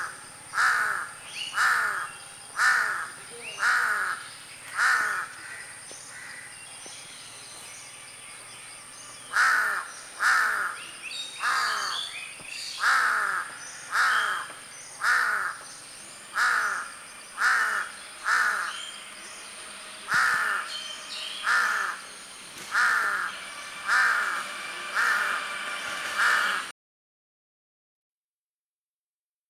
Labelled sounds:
Large-billed Crow (Corvus macrorhynchos)
- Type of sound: call